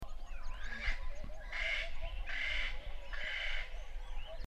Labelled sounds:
Clapperton's Spurfowl (Pternistis clappertoni)
- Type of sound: call
- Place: Niwadji, Extreme North, Cameroon
- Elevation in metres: 300
- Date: 1997-11-20 06:00